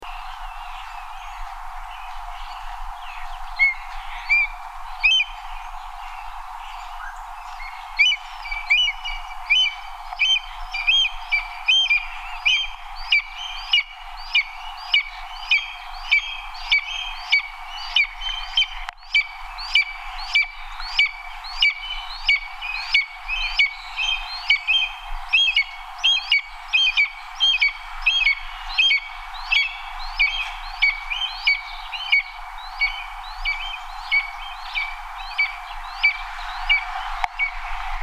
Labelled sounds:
Swainson's Hawk (Buteo swainsoni)
- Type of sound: flight call
- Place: Cheyenne, Laramie, Wyoming, United States
- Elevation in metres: 1800
- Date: 2013-05-05 10:00